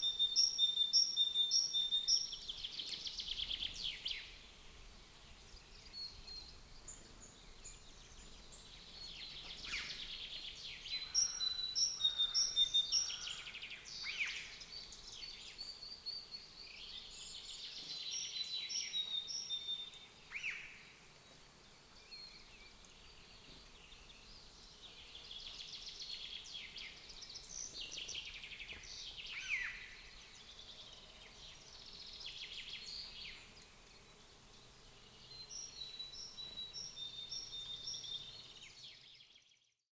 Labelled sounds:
Great Tit (Parus major)
- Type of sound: song